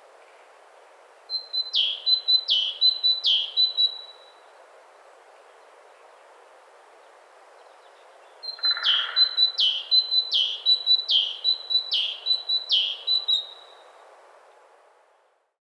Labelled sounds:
Great Tit (Parus major)
- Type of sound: song